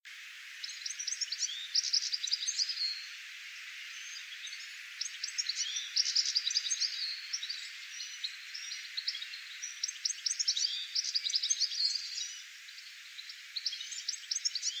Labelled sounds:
European Goldfinch (Carduelis carduelis)
- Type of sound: song
- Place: Kensington Garden, London, England, United Kingdom
- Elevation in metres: 30
- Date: 2016-02-26 07:00